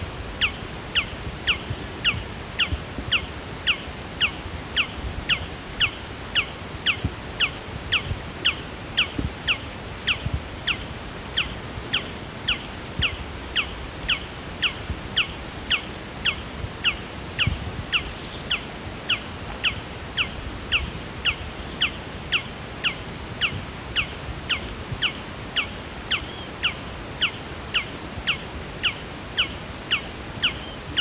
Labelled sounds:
Ampay Tapaculo (Scytalopus whitneyi)
- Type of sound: song